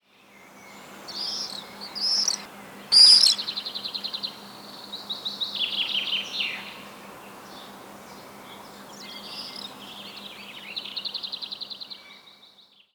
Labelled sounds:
Common Swift (Apus apus)
- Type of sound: flight call
- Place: Puotila, Helsinki, Uusimaa, Finland
- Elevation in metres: 10
- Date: 2022-06-26 09:00
- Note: A single bird flying close by